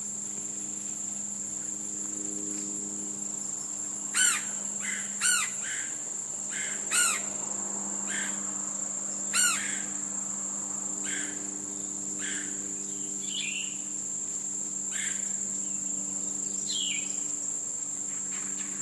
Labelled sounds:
Red-headed Woodpecker (Melanerpes erythrocephalus)